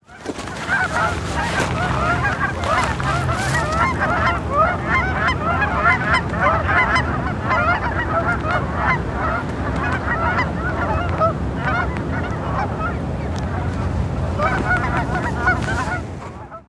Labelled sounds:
Cackling Goose (Branta hutchinsii)
- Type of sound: call
- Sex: female, male
- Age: adult, juvenile
- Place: Lagerman Reservoir, Boulder Cty, Colorado, United States
- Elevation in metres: 1600
- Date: 2023-12-01 13:58
- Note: flock of around 1800 sitting on the water, natural vocalizations